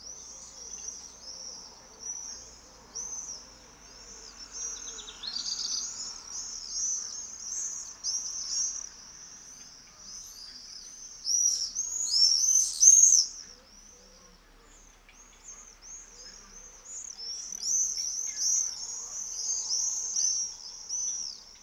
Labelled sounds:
Common Swift (Apus apus)
- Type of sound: flight call